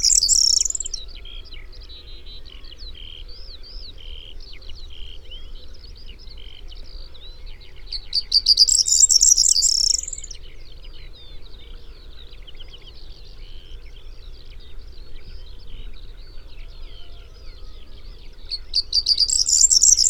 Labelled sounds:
Corn Bunting (Emberiza calandra)
- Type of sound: song